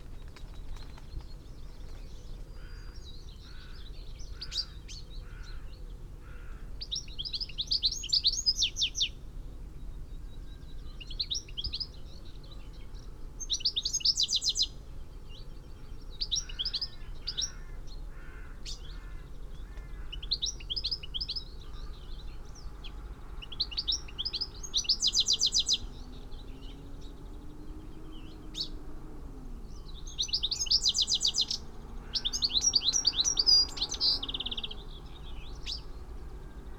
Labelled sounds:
European Goldfinch (Carduelis carduelis)